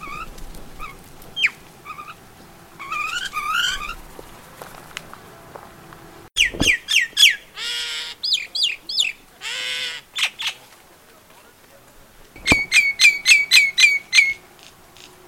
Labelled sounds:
Common Myna (Acridotheres tristis)
- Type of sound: some strange sound
- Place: Bimmah Sinkhole, Oman
- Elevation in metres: 20
- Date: 2018-11-27 13:30
- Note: Recorded with my ZOOM H5 Handy recorder. High pass filter applied in Audacity One bird sitting in a tree next to the Bimmah Sinkhole. Making different sounds. No picture taken as the bird flew away when I was ready with the recording